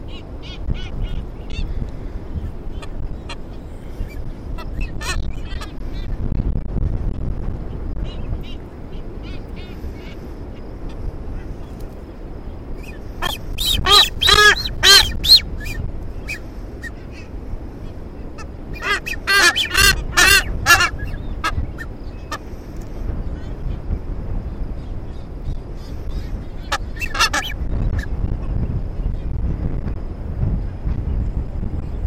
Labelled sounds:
Masked Booby (Sula dactylatra)
- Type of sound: soundscape
- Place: Tromelin Island, France
- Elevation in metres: 10
- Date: 2013-04-24 10:00
- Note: Soundscape from within breeding colony